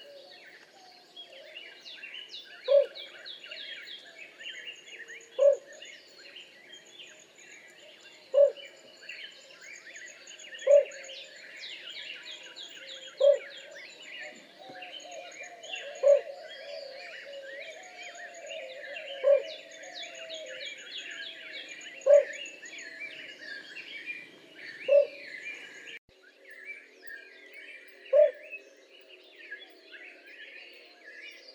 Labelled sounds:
Russet-crowned Motmot (Momotus mexicanus)
- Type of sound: call